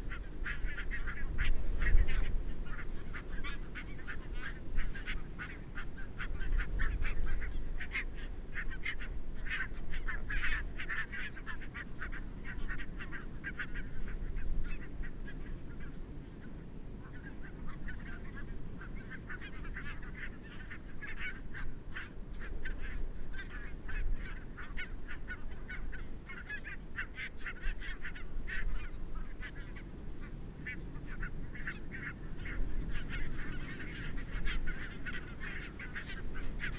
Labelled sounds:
Barnacle Goose (Branta leucopsis)